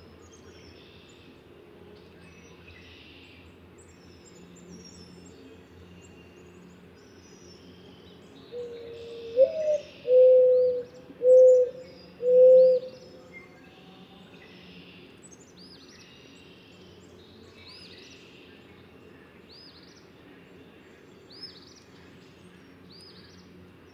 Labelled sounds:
Mourning Dove (Zenaida macroura)